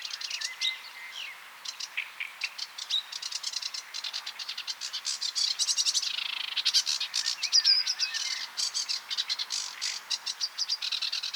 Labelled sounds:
Sedge Warbler (Acrocephalus schoenobaenus)
- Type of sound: song